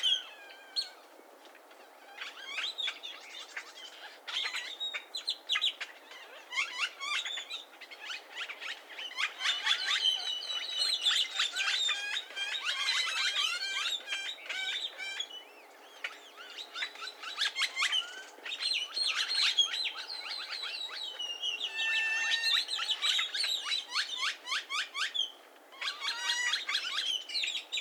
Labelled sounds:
Great-tailed Grackle (Quiscalus mexicanus)